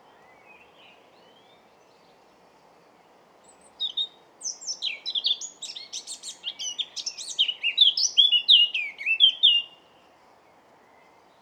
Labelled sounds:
Eurasian Blackcap (Sylvia atricapilla)
- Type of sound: song